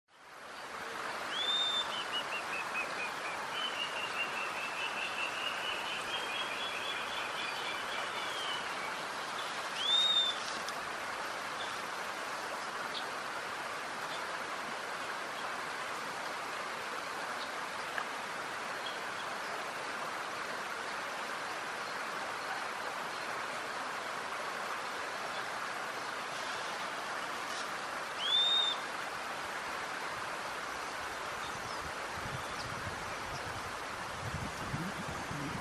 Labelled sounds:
Southern Beardless Tyrannulet (Camptostoma obsoletum)
- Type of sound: call
- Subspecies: sclateri
- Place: Carretera Limón - La Victoria, Macará, Loja, Ecuador
- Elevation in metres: 950
- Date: 2011-11-19 11:00